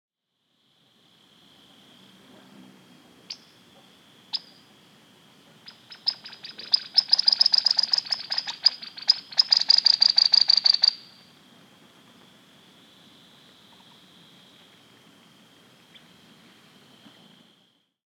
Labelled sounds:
Black-fronted Dotterel (Elseyornis melanops)
- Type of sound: call
- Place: Mount Wood Homestead area, Sturt NP, New South Wales, Australia
- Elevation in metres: 130
- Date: 2020-08-27 21:30